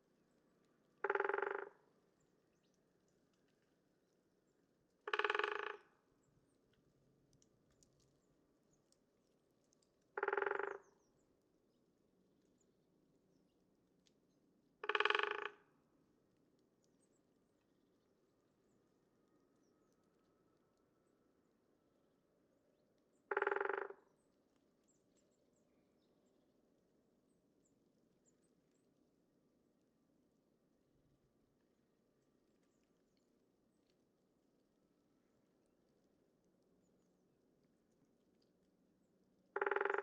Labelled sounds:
Great Spotted Woodpecker (Dendrocopos major)
- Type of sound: drumming